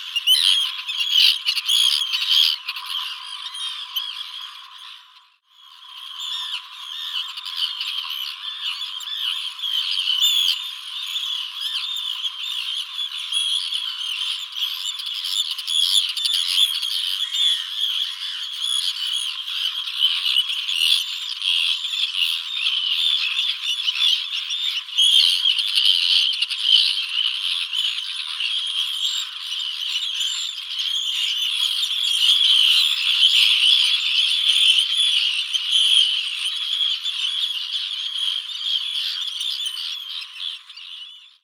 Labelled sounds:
Arctic Tern (Sterna paradisaea)